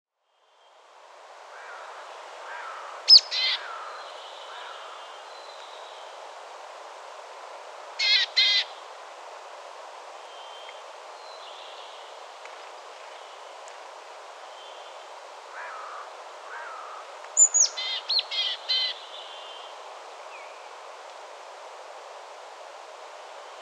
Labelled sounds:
Willow Tit (Poecile montanus)
- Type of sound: song
- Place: Älvdalen Municipality, Dalarna County, Sweden
- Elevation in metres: 700
- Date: 2022-05-29 10:00